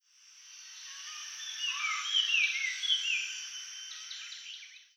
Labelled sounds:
Sooty-capped Babbler (Malacopteron affine)
- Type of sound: song
- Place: nr. Lesan Protection Forest, Kabupaten Berau, Kalimantan Timur, Indonesia
- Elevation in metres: 90
- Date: 2019-06-27 08:00
- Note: Recorded in are of (supposedly) primary forest, but likely some historic selective logging